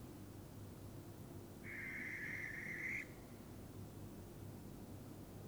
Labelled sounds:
Western Barn Owl (Tyto alba)
- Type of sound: call
- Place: Landerneau, Finistère, Bretagne, France
- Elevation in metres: 70
- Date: 2024-04-01 06:30